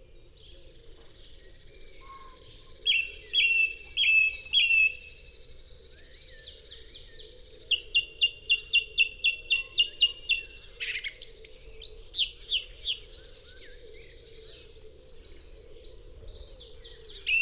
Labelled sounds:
Song Thrush (Turdus philomelos)